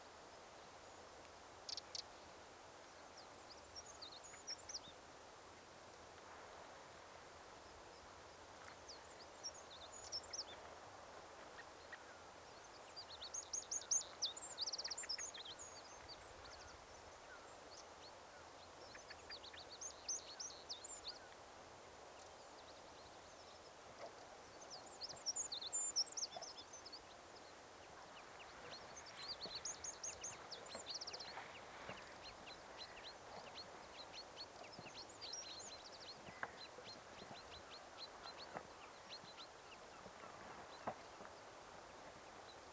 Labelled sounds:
Eurasian Wren (Troglodytes troglodytes)
- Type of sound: song
- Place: Armorique Natural Regional Park (near Ouessant), Finistère, Bretagne, France
- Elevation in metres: 30
- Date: 2018-10-30 09:00